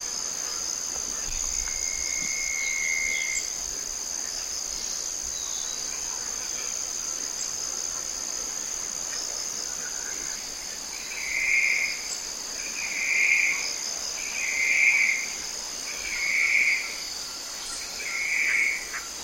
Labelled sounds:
Moluccan Monarch (Symposiachrus bimaculatus)
- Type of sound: song
- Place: Buli Road, East Halmahera, North Maluku, Indonesia
- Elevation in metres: 550
- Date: 2014-09-20 09:00